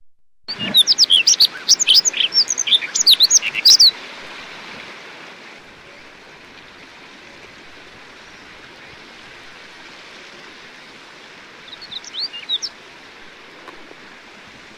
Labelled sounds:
Himalayan Rubythroat (Calliope pectoralis)
- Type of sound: song
- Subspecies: ballioni
- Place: Almaty, Karasay District, Almaty Region, Kazakhstan
- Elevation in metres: 2700
- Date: 2005-06-07 08:00